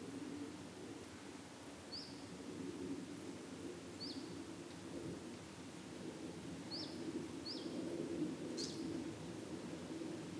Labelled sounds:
Common Chiffchaff (Phylloscopus collybita)
- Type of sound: call